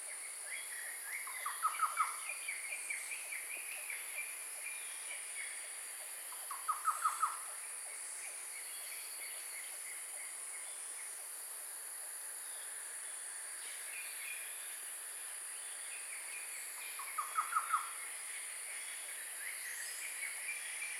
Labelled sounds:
Orange-breasted Trogon (Harpactes oreskios)
- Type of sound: song